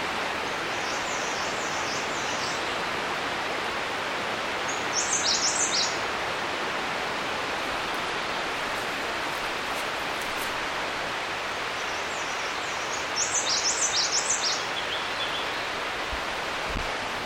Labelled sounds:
Blyth's Leaf Warbler (Phylloscopus reguloides)
- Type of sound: song